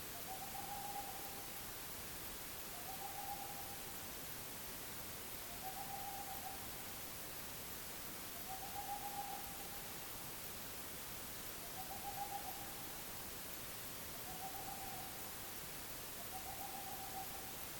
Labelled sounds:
Boreal Owl (Aegolius funereus)